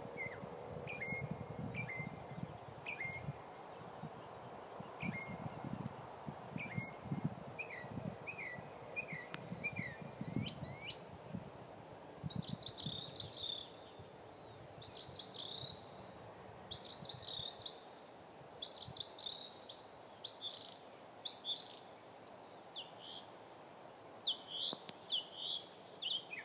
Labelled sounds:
Northern Mockingbird (Mimus polyglottos)
- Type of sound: song